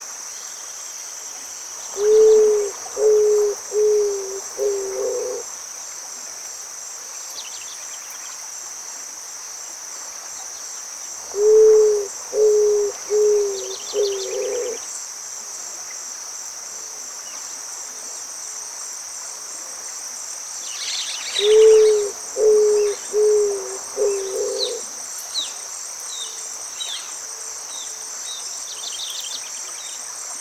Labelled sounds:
Eared Dove (Zenaida auriculata)
- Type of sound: song
- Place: Estrada boiadeira, Tuneiras do Oeste., Brazil
- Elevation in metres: 500
- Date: 2013-10-20 16:30